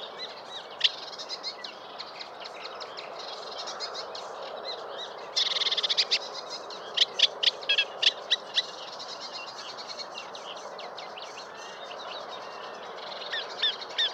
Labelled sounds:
Eurasian Reed Warbler (Acrocephalus scirpaceus)
- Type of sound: song